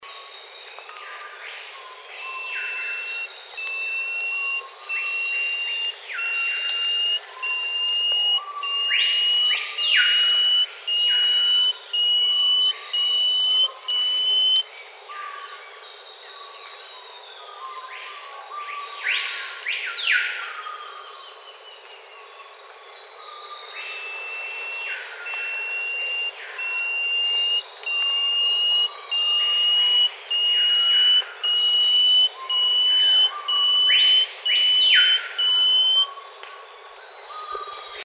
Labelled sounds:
Banded Antbird (Dichrozona cincta)
- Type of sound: song
- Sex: male
- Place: Tapauá, Amazonas, Brazil
- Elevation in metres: 70
- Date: 2012-08-09 07:30